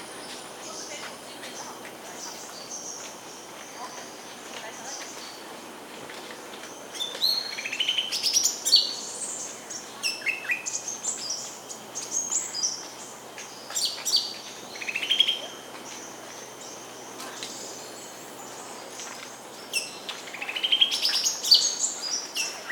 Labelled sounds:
Blue-winged Leafbird (Chloropsis moluccensis)
- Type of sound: song